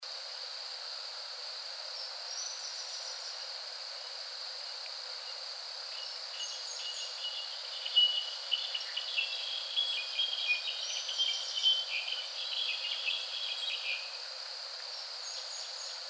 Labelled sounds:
Brown-backed Solitaire (Myadestes occidentalis)
- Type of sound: song
- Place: Tamaulipas, Rancho del Cielo, Mexico
- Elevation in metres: 1100
- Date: 1991-08-09
- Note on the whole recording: Natural song of bird in humid oak cloud forest